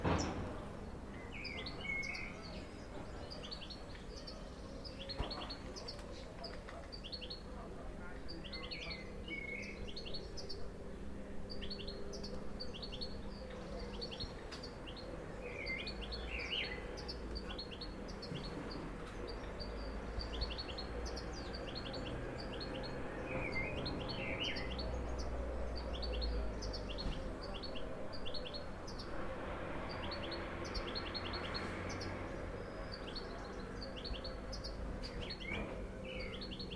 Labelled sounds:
European Goldfinch (Carduelis carduelis)
- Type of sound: song
- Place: Baix Camp (near Cambrils), Tarragona, Catalunya, Spain
- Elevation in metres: 0
- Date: 2020-05-28 09:30